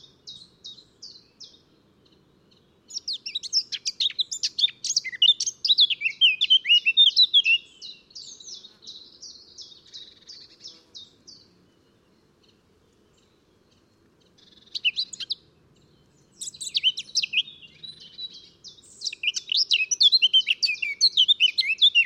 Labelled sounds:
Eurasian Blackcap (Sylvia atricapilla)
- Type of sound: song